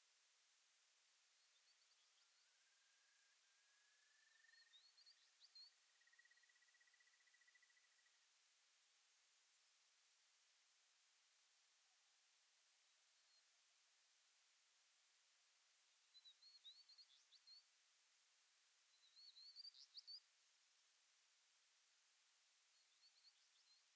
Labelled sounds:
Smith's Longspur (Calcarius pictus)
- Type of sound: song